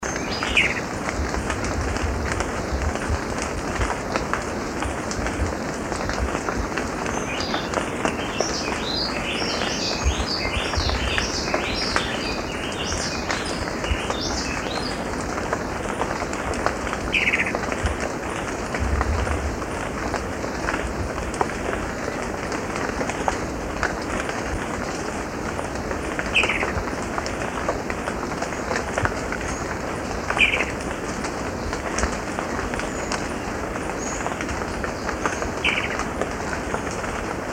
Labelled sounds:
Bicolored Antvireo (Dysithamnus occidentalis)
- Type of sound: call
- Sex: female, male
- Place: Carchi: El Corazón, Reserva Cerro Golondrinas, Ecuador
- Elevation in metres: 2200
- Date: 1996-05-28